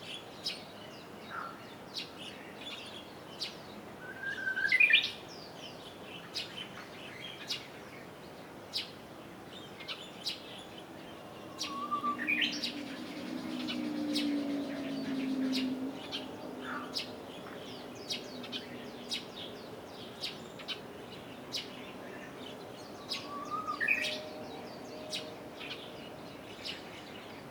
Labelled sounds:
Manchurian Bush Warbler (Horornis canturians)
- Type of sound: song